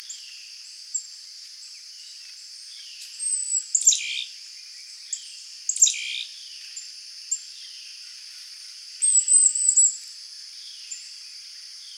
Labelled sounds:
Tufted Titmouse (Baeolophus bicolor)
- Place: Hendrix Habitat - Fairview, Williamson County, Tennessee, United States
- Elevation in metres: 260
- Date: 2020-09-26 07:30